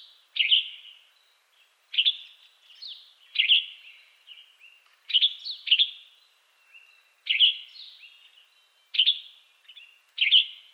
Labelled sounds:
Western Tanager (Piranga ludoviciana)